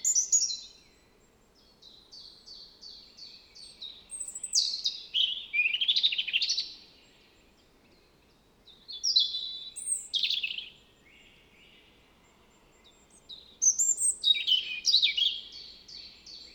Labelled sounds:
European Robin (Erithacus rubecula)
- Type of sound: song